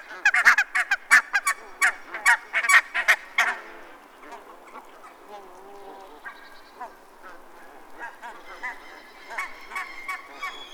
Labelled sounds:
Barnacle Goose (Branta leucopsis)
- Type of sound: Flock of Barnacle geese feeding in the park